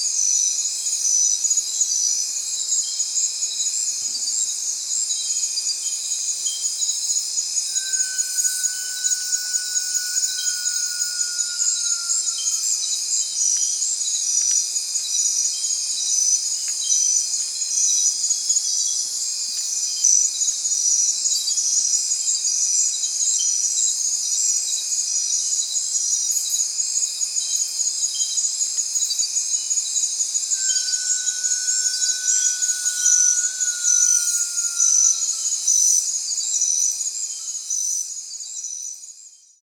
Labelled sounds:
White-winged Potoo (Nyctibius leucopterus)
- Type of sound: song